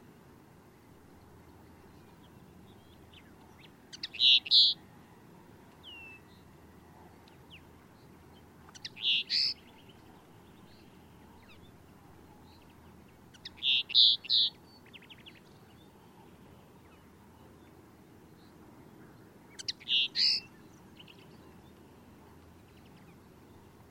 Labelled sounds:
Common Linnet (Linaria cannabina)